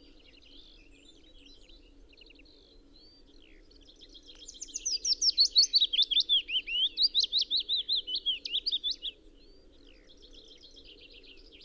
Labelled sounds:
Willow Warbler (Phylloscopus trochilus)
- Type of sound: song